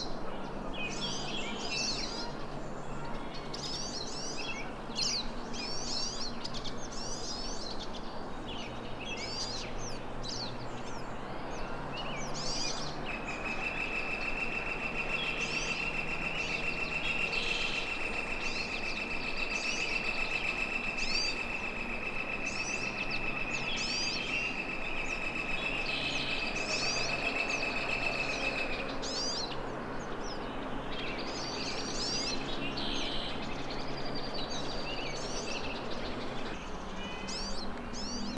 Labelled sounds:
Northern Flicker (Colaptes auratus)
- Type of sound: song